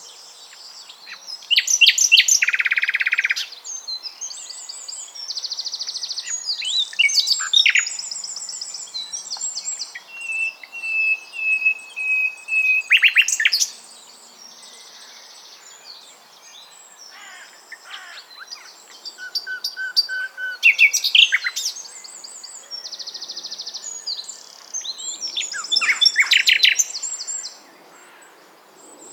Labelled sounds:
Common Nightingale (Luscinia megarhynchos)
- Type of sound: song